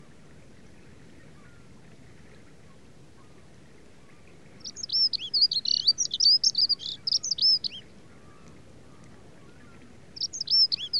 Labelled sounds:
Dunnock (Prunella modularis)
- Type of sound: song
- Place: Ballyvoge, Cork, County Cork, Ireland
- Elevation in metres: 50
- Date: 2022-03-31 08:00